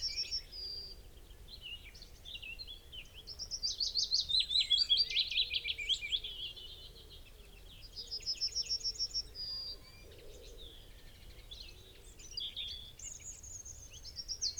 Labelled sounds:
Willow Warbler (Phylloscopus trochilus)
- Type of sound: song